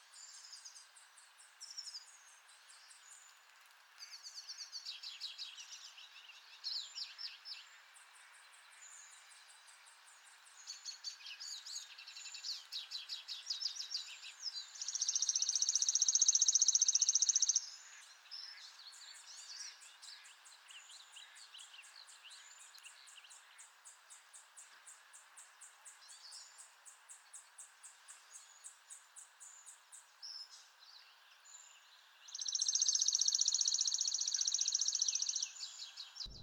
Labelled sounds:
Chipping Sparrow (Spizella passerina)
- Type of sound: song